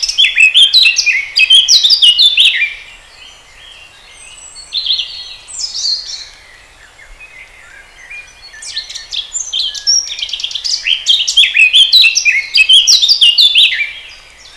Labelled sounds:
Eurasian Blackcap (Sylvia atricapilla)
- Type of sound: song